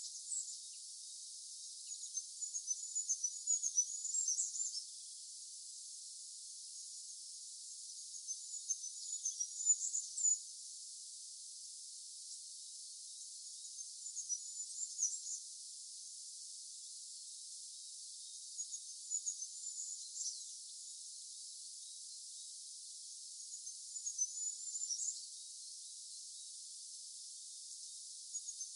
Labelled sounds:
Goldcrest (Regulus regulus)
- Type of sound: song